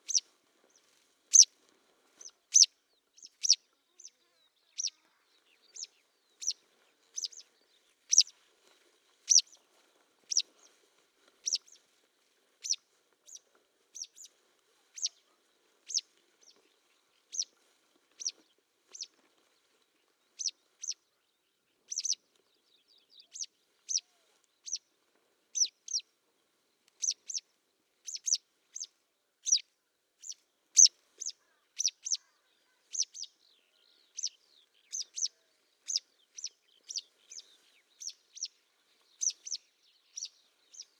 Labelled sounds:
Citrine Wagtail (Motacilla citreola)
- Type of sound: call, flight call
- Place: Kabansky District, Buryatiya Republits, Russian Federation
- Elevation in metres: 460
- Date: 2019-06-23 05:00